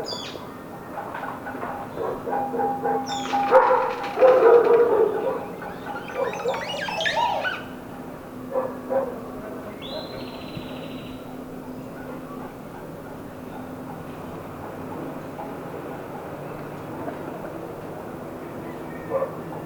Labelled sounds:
Montezuma Oropendola (Psarocolius montezuma)
- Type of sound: song